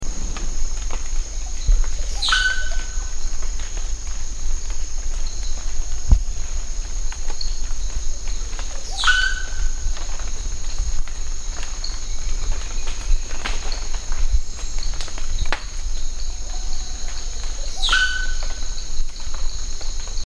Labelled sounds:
Russet-backed Oropendola (Psarocolius angustifrons)
- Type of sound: song
- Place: Boca Manu, Madre de Dios, Peru
- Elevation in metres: 300
- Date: 2003-09-16 11:00